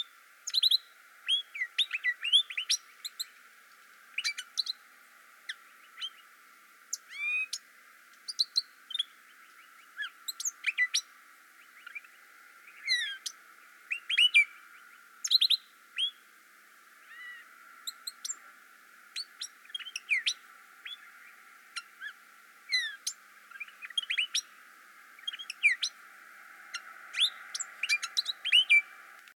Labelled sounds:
Arabian Golden-winged Grosbeak (Rhynchostruthus percivali)
- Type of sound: song